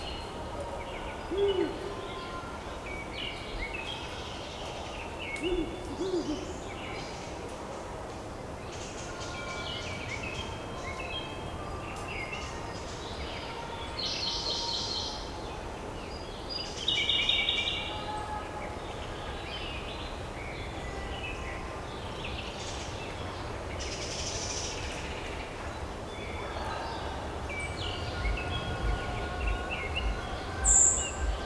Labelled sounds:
Ural Owl (Strix uralensis)
- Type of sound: call, song
- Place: Slyudyansky District, Buryatia, Russian Federation
- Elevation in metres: 500
- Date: 2019-06-20 05:00